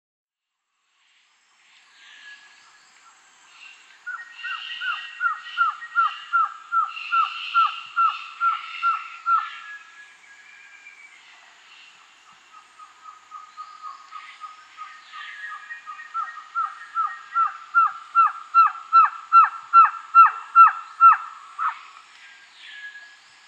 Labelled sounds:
Green-backed Trogon (Trogon viridis)
- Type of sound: song
- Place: Mozeskreek area, W Suriname, Suriname
- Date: 2011-03-14